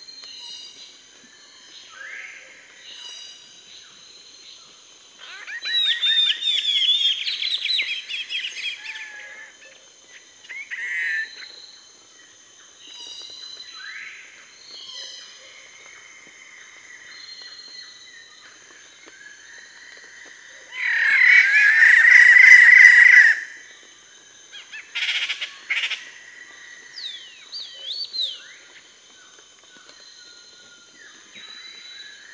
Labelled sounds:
Standardwing (Semioptera wallacii)
- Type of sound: song